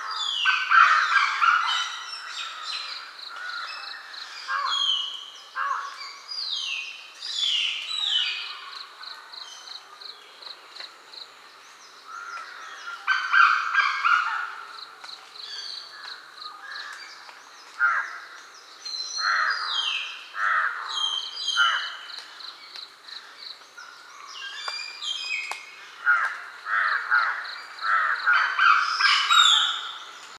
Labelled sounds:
Grey Junglefowl (Gallus sonneratii)
- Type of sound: song